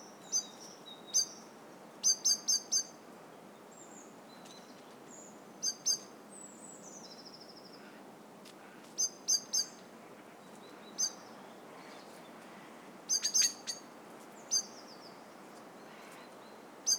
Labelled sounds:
Common Blackbird (Turdus merula)